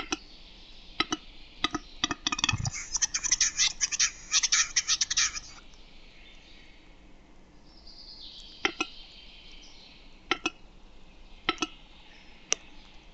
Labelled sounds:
Western Capercaillie (Tetrao urogallus)